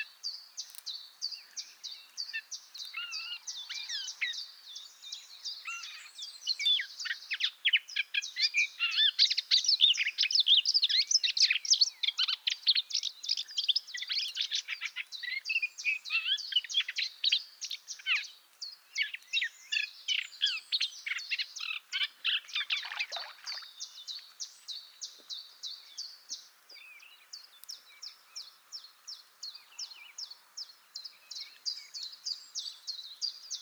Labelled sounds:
Moustached Warbler (Acrocephalus melanopogon)